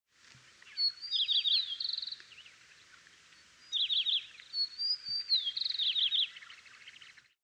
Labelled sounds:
Rufous-collared Sparrow (Zonotrichia capensis)
- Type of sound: song
- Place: San Jose de las Salinas, Córdoba, Argentina
- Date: 2013-10-25 06:00
- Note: Also: Many-colored Chaco finch